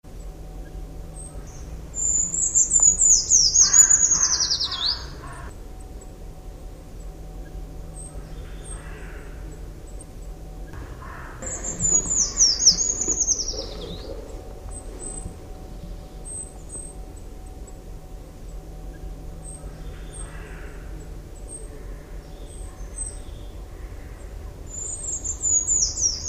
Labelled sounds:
Eurasian Treecreeper (Certhia familiaris)
- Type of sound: song
- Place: Cevo, Provincia di Brescia, Lombardia, Italy
- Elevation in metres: 1100
- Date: 2016-03-14 11:45